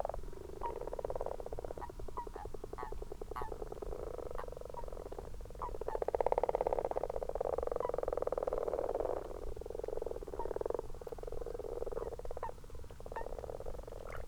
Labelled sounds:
Common Frog (Rana temporaria)
- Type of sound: advertisement call